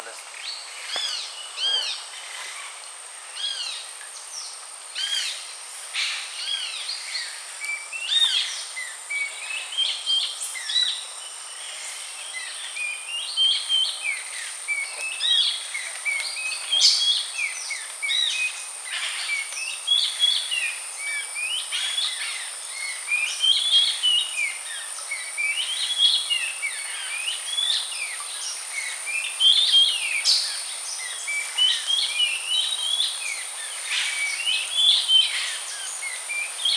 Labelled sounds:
Amazonian Streaked Antwren (Myrmotherula multostriata)
- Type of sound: call
- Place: Sani Lodge, Sucumbíos, Ecuador
- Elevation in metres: 240
- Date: 2019-07-03 10:30
- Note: calls of a pair, same as XC484667